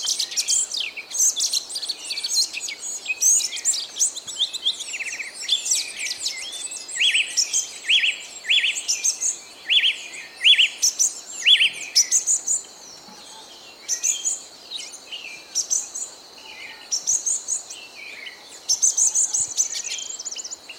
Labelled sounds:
Ochre-breasted Tanager (Chlorothraupis stolzmanni)
- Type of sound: dawn song